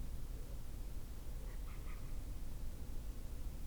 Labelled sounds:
Common Moorhen (Gallinula chloropus)
- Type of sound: nocturnal flight call
- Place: Almansil (near Faro), Loulé, Faro, Portugal
- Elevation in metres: 10
- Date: 2023-11-21 04:05